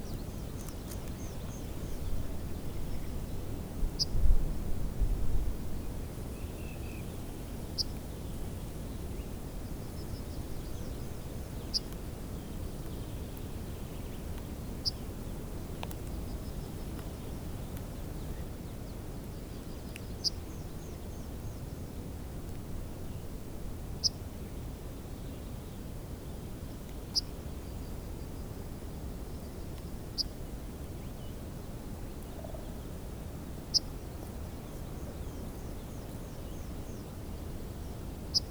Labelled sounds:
Yellowhammer (Emberiza citrinella)
- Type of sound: call